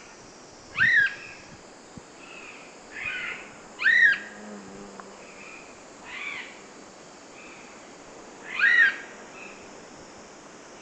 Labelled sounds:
Lidth's Jay (Garrulus lidthi)
- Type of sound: call